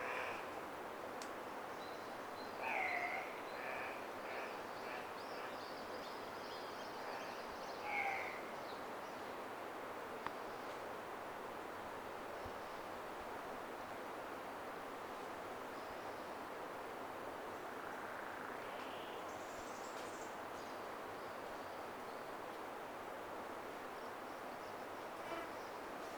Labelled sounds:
Andean Cock-of-the-rock (Rupicola peruvianus)
- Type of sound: song